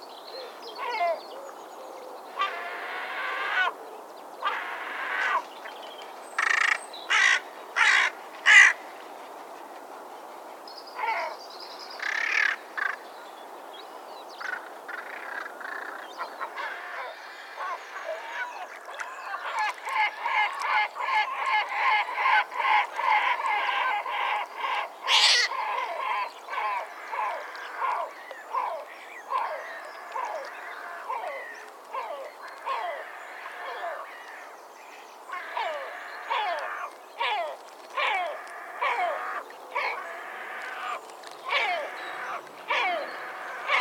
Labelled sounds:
Great Black-backed Gull (Larus marinus)
- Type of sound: call